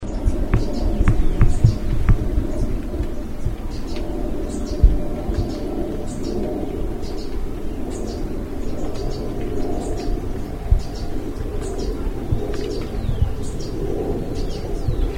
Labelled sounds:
Steely-vented Hummingbird (Saucerottia saucerottei)
- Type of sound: song
- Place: San Bernardo (Cundinamarca), Colombia
- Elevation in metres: 2500
- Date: 2008-08-03 10:36